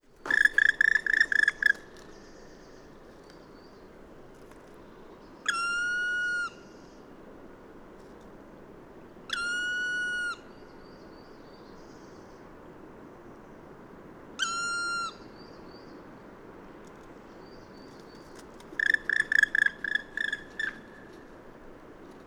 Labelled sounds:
Black Woodpecker (Dryocopus martius)
- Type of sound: call, flight call
- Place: Baggböle, Umeå, Västerbottens län, Sweden
- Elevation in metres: 10
- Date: 2018-03-22 07:30